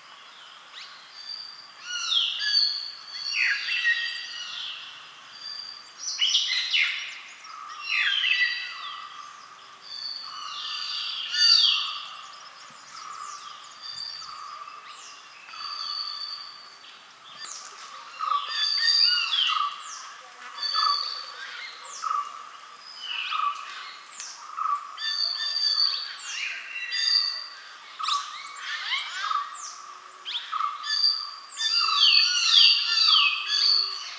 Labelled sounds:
Southern Hill Myna (Gracula indica)
- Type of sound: call